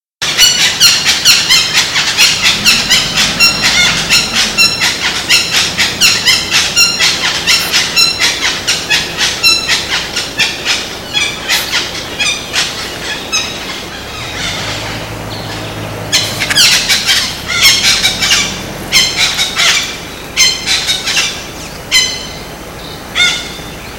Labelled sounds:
Red-breasted Parakeet (Psittacula alexandri)
- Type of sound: call
- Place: Umrangso, Dima Hasao, Assam, India
- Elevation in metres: 650
- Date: 2013-11-12 14:30